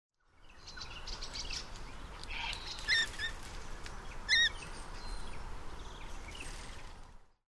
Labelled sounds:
Forty-spotted Pardalote (Pardalotus quadragintus)
- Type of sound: call
- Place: Missionary Road, North Bruny, Tasmania, Australia
- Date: 2023-10-30 12:00